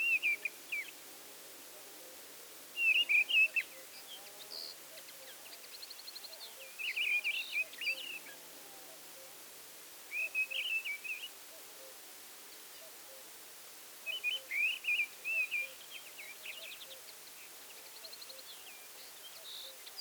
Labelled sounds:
Mistle Thrush (Turdus viscivorus)